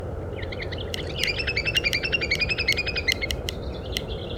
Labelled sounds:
Little Grebe (Tachybaptus ruficollis)
- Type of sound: song
- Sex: male
- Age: adult
- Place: La Garde, Var, Provence-Alpes-Côte d'Azur, France
- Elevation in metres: 20
- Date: 2021-04-20 06:50